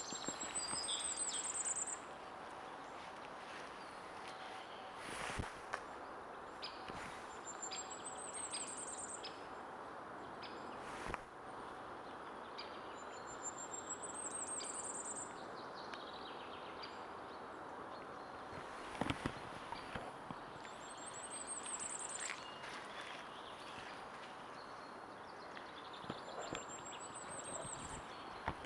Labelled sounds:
Common Firecrest (Regulus ignicapilla)
- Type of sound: song